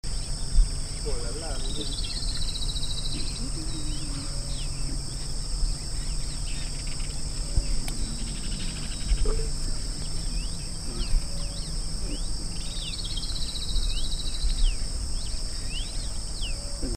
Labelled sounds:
Cinereous Becard (Pachyramphus rufus)
- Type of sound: song
- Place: Maynas, Loreto, Peru
- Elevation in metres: 80
- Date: 2016-08-13 07:30
- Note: La grabación se realizó sin uso de play back, se observó a un par de individuos (macho y hembra), al borde del bosque cercano a Vieja Cocha, en el puerto de Bella Vista Nanay. Se observaron muchas especies de Cecropia. El dia fue muy soleado y la especie respondía al playback de manera casi inmediata. La grabacion es de un individuo macho